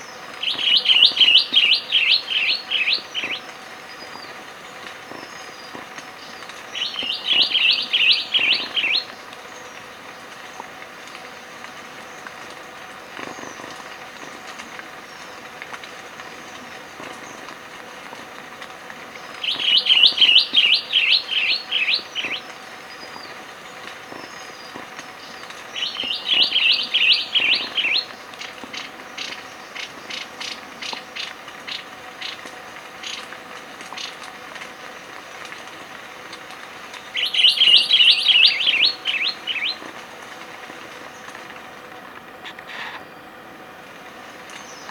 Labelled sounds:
White-throated Wren-Babbler (Napothera pasquieri)
- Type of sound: alarm call, song
- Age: adult
- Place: Che Tao, Mù Cang Chải District, Yên Bái, Vietnam
- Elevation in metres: 2200
- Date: 2020-05-16 18:36